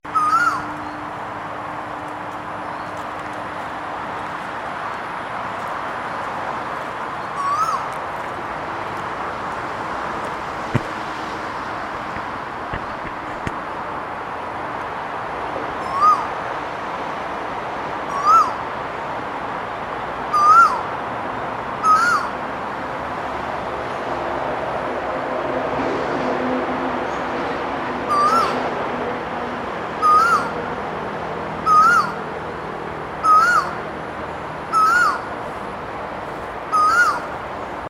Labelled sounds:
Asian Koel (Eudynamys scolopaceus)
- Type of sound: song
- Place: West Coast Park, Singapore
- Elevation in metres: 10
- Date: 2020-03-26 17:59
- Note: Male. There's a chance that this recording is of the same individual as that by me from 2 April 2020